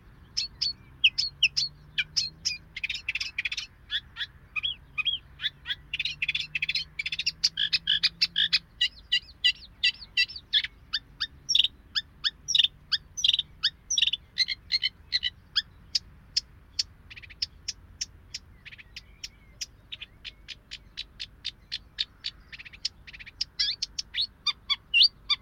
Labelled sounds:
Eurasian Reed Warbler (Acrocephalus scirpaceus)
- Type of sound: song